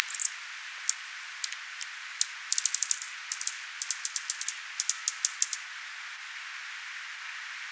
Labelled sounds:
Anna's Hummingbird (Calypte anna)
- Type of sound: call
- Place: 2310 North Wygant Street, North Portland, Multnomah County, Oregon, United States
- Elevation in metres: 60
- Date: 2020-12-06 12:48